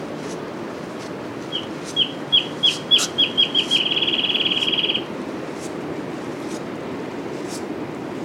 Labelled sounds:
Wrentit (Chamaea fasciata)
- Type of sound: song
- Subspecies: fasciata
- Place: Montana de Oro State Park, California, United States
- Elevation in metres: 20
- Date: 2017-09-10 14:30